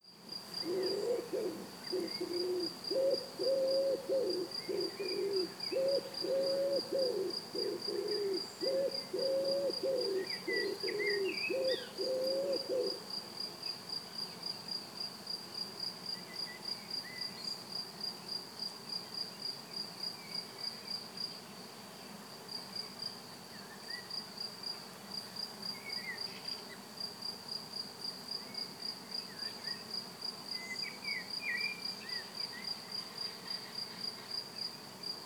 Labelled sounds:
Common Wood Pigeon (Columba palumbus)
- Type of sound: song
- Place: Varen, Tarn-et-Garonne, Occitanie, France
- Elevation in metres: 240
- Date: 2020-06-02 20:00